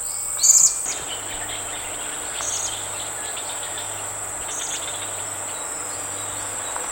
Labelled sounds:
Blue-crowned Hanging Parrot (Loriculus galgulus)
- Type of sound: call
- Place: Tabin Wildlife Preserve, Lahad Datu, Sabah, Malaysia
- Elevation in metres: 280
- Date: 2013-08-24 07:00